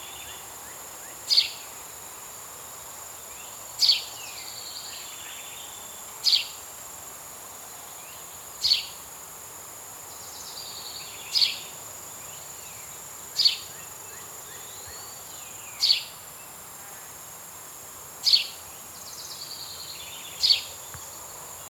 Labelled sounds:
Eurasian Tree Sparrow (Passer montanus)
- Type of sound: song